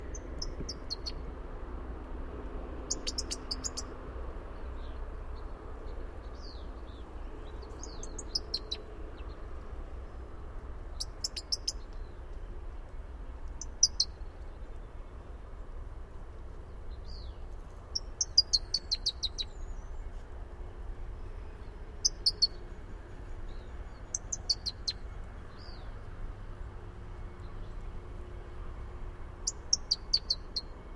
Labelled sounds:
Pyrrhuloxia (Cardinalis sinuatus)
- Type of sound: song
- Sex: male
- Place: La picota jardin de piedra venta de tequila artesanal Ciudad Victoria, Tamaulipas, Mexico
- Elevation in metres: 220
- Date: 2016-03-29 14:30